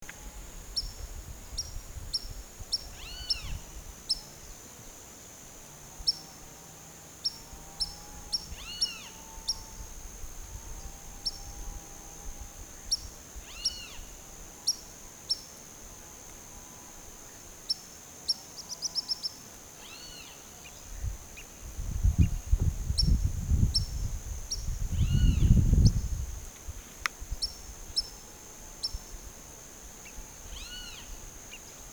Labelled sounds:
Solitary Sandpiper (Tringa solitaria)
- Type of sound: alarm call, song
- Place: Ribeirão Vermelho, Minas Gerais, Brazil
- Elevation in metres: 800
- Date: 2014-02-25 10:38